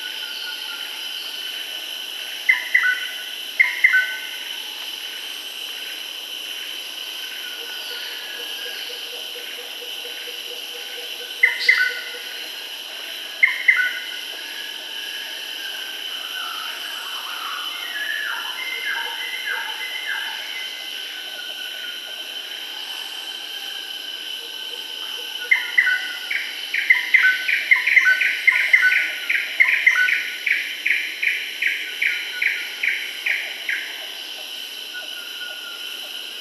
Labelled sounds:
Greater Racket-tailed Drongo (Dicrurus paradiseus)
- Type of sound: song